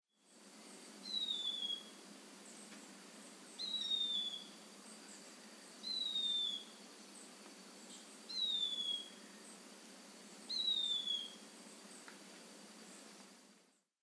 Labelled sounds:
Unicolored Antwren (Myrmotherula unicolor)
- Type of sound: song
- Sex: male
- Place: Ubatuba, SP. Folha Seca, Brazil
- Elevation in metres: 10
- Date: 2011-07-16 10:00